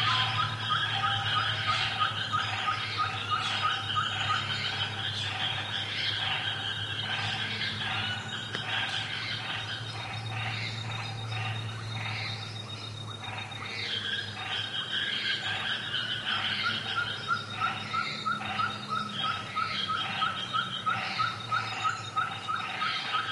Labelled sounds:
Ferruginous Pygmy Owl (Glaucidium brasilianum)
- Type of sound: song